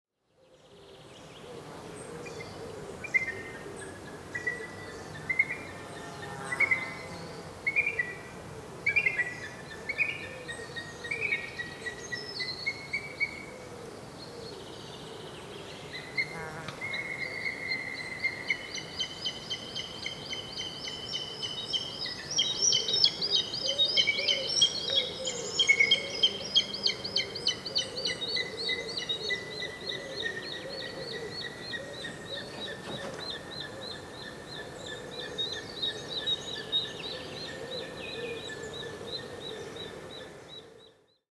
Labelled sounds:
Booted Eagle (Hieraaetus pennatus)
- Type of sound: call
- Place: Sierra de las Nieves (near Ojén), Málaga, Andalusia, Spain
- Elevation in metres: 850
- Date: 2022-05-16 18:30
- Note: Recorded on a passive device. Seems to be two birds interacting